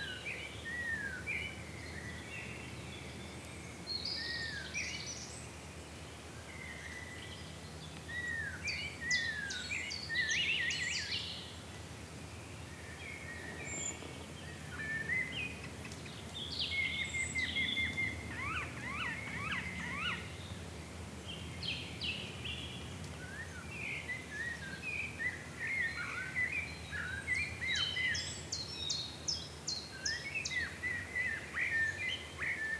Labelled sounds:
Common Blackbird (Turdus merula)